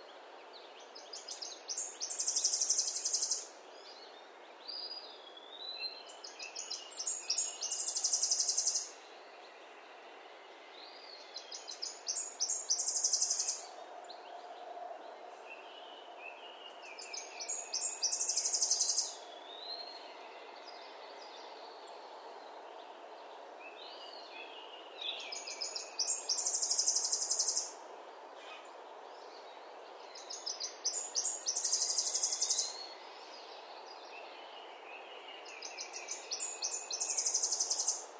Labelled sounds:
Tennessee Warbler (Leiothlypis peregrina)
- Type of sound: song